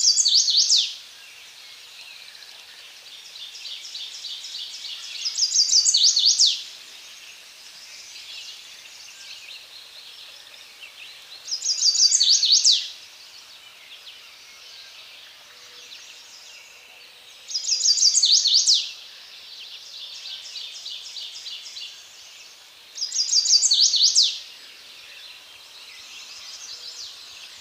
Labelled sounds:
Chestnut-sided Warbler (Setophaga pensylvanica)
- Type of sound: song